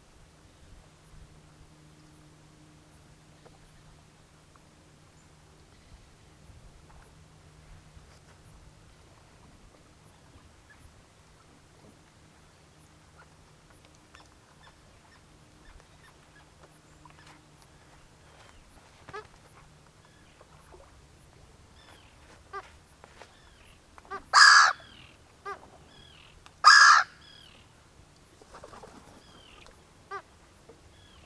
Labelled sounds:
Black-headed Gull (Chroicocephalus ridibundus)
- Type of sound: call